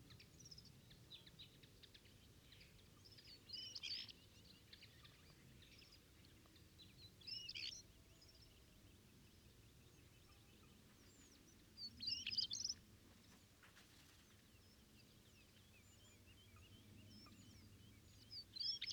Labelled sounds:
African Stonechat (Saxicola torquatus)
- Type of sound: song